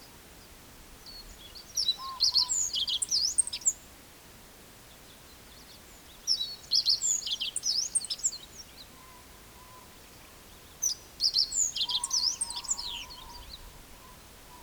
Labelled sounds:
Meadow Bunting (Emberiza cioides)